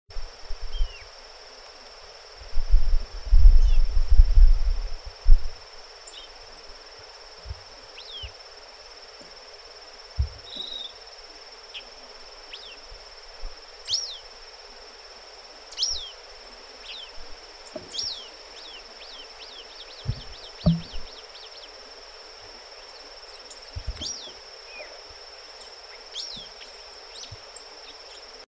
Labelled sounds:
Violaceous Euphonia (Euphonia violacea)
- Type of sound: mimic
- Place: Monte Alegre, Telêmaco Borba, Paraná, Brazil
- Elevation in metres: 850
- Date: 2011-07-25 07:00